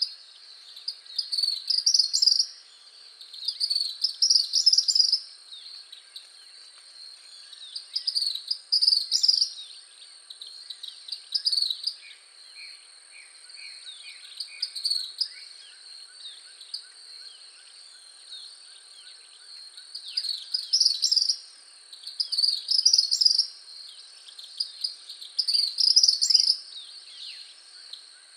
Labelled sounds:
Tropical Kingbird (Tyrannus melancholicus)
- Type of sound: dawn song